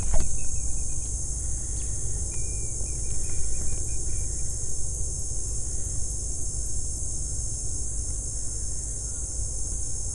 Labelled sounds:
Alder Flycatcher (Empidonax alnorum)
- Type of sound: call
- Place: 1 (near Elm Grove), Bossier Parish, Louisiana, United States
- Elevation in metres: 40
- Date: 2013-08-09 08:24
- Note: After XC215907 Another group of birds. "weeyr" call just after 0:1